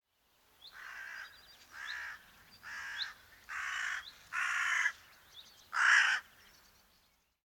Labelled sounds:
Hooded Crow (Corvus cornix)
- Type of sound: flight call
- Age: adult
- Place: Skåraviken, Nyköping Municipality, Södermanlands län, Sweden
- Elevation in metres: 20
- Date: 2022-06-07
- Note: grabado en un pequeño bosquete en zona abierta cerca de una gran laguna